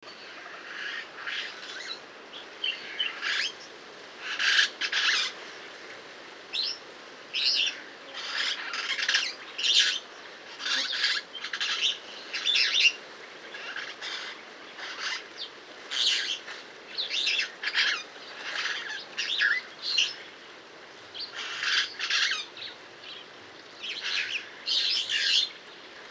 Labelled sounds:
Long-tailed Glossy Starling (Lamprotornis caudatus)
- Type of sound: call
- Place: Fatick, Fatick, Senegal
- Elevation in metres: 0
- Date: 2007-01-31 09:00